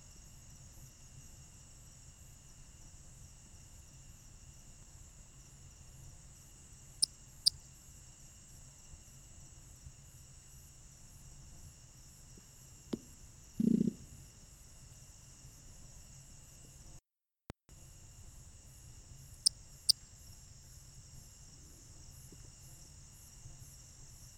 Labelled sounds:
White-winged Nightjar (Eleothreptus candicans)